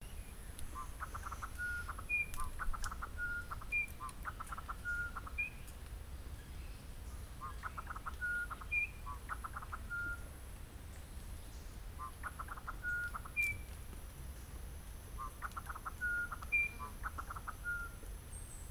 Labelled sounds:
Song Wren (Cyphorhinus phaeocephalus)
- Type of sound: song
- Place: Pipeline Road, Soberania National Park, Panama
- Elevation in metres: 70
- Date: 2017-03-09 08:49
- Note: Four Song Wrens foraging and singing. Faint song of Bicolored Antbird at 0:04; song of male Blue-crowned Manakin at 0:06